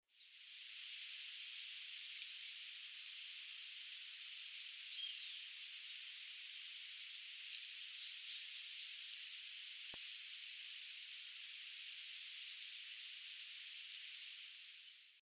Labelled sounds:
Spectacled Whitestart (Myioborus melanocephalus)
- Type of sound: begging call
- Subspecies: ruficoronatus
- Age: juvenile
- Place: Napo: 'Cabañas San Isidro', 1-2 km SW Cosanga, Ecuador
- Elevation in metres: 2050